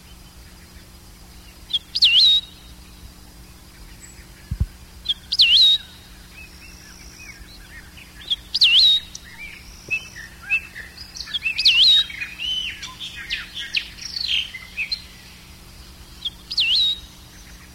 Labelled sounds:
Wedge-tailed Grass Finch (Emberizoides herbicola)
- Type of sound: song